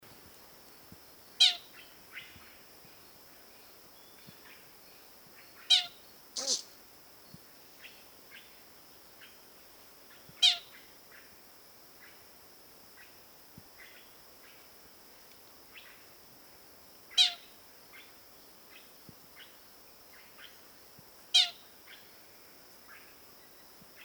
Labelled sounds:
Kinglet Manakin (Machaeropterus regulus)
- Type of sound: call
- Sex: male
- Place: União Biological Reserve, Casimiro de Abreu / Rio das Ostras, Rio de Janeiro, Brazil
- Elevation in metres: 50
- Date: 2014-07-04 11:50